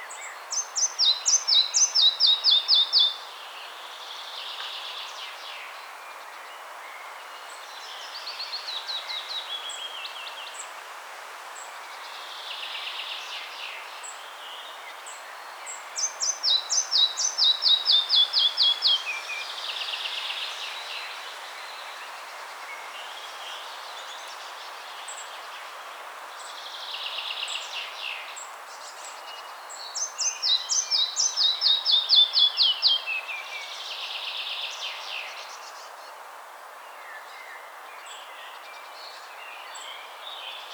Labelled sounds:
Red-breasted Flycatcher (Ficedula parva)
- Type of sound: song